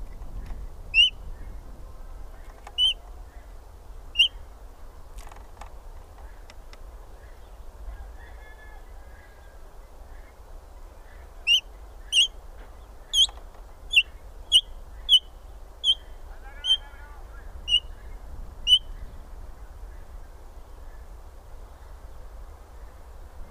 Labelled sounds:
Black-winged Kite (Elanus caeruleus)